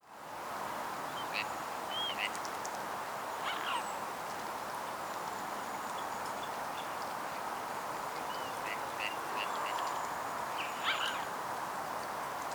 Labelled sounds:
Mute Swan (Cygnus olor)
- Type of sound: call
- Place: Coombe Abbey Country park, Coventry, West Midlands, England, United Kingdom
- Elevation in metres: 80
- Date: 2020-10-22 15:33